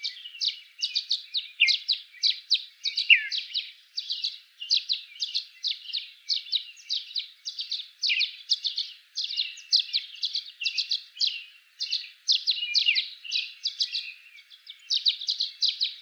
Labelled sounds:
Violet-green Swallow (Tachycineta thalassina)
- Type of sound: song